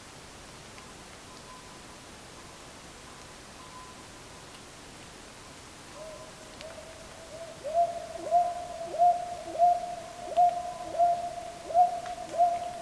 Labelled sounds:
Northern Boobook (Ninox japonica)
- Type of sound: song